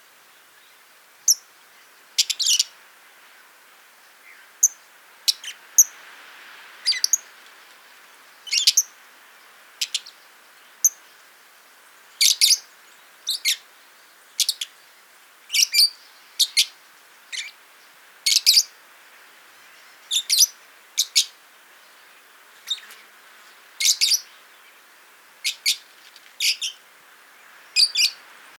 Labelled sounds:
Fischer's Lovebird (Agapornis fischeri)
- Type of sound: call